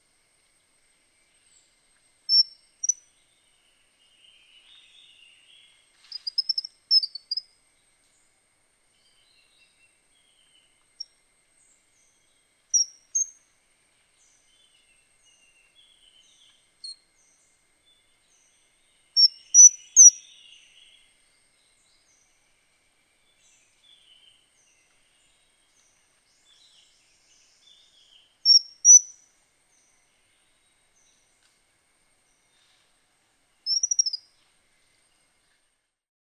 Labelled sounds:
Lompobattang Flycatcher (Ficedula bonthaina)
- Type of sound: song